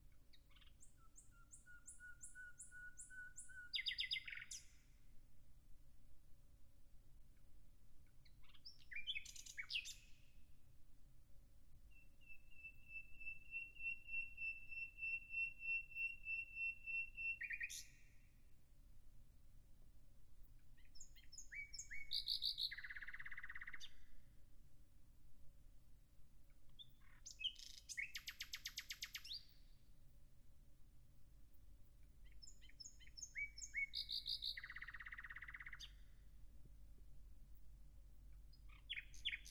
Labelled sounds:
Common Nightingale (Luscinia megarhynchos)
- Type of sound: song